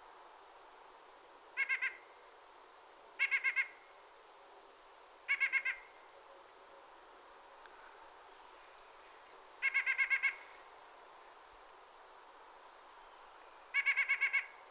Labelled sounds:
White-breasted Nuthatch (Sitta carolinensis)
- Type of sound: call